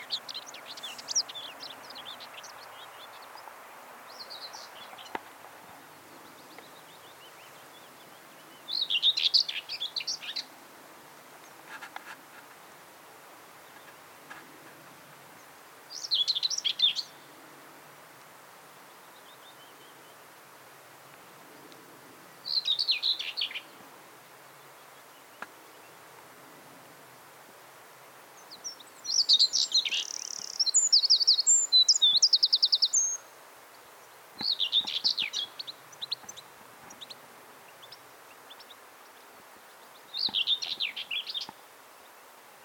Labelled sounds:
Common Whitethroat (Curruca communis)
- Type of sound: song
- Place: Near Sandwith, Cumbria, England, United Kingdom
- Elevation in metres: 80
- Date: 2019-05-04 18:20
- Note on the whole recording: Crystallised song given from a perched male, with occasional bursts of ecstatic song given in flight. High pass filter applied below 1kHz